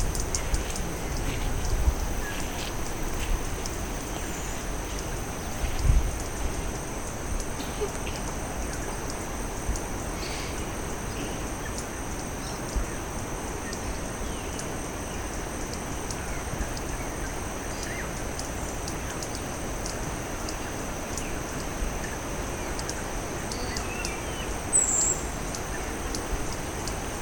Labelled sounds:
Midget Flowerpecker (Dicaeum aeneum)